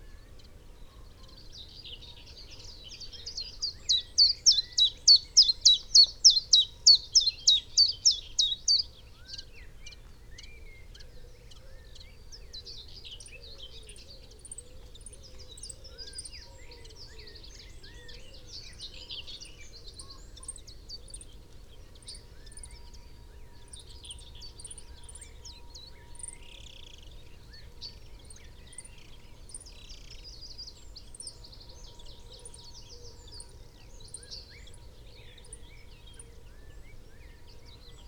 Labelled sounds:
Common Chiffchaff (Phylloscopus collybita)